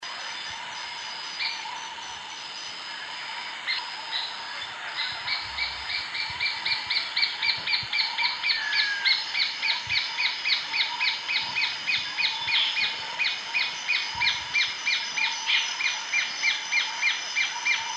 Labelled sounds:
Paradise Jacamar (Galbula dea)
- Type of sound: call
- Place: Rio Tapajós, Apuí, Amazonas, Brazil
- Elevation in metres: 107
- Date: 2008-03-12 18:16
- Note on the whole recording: DCB 617-15e